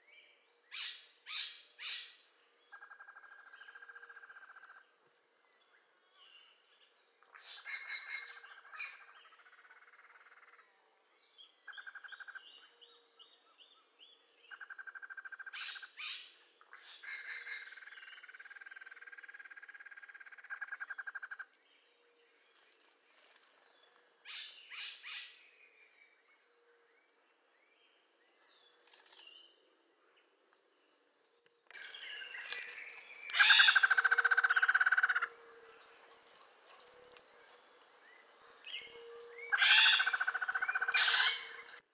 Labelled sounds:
Bolivian Slaty Antshrike (Thamnophilus sticturus)
- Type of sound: call
- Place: RN Chuchini, Beni Department, Bolivia
- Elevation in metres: 150
- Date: 2021-11-10 06:52